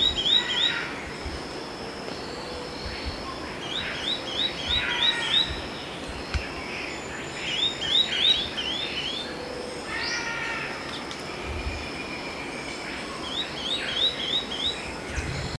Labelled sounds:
Rose-breasted Chat (Granatellus pelzelni)